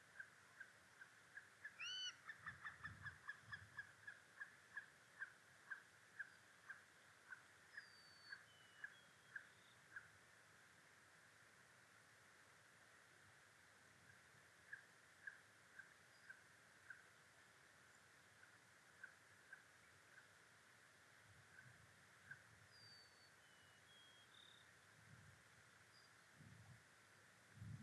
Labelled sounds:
Surfbird (Calidris virgata)
- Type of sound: call